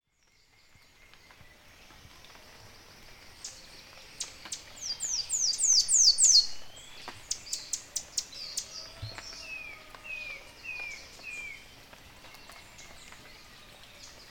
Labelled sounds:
Golden-crowned Warbler (Basileuterus culicivorus)
- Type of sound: song
- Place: Hotel Tinamú Birding Nature Reserve, Colombia
- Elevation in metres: 1000
- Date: 2016-02-12 07:00
- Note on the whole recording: understory-secondary growth-cold and rainy morning-well defined plumage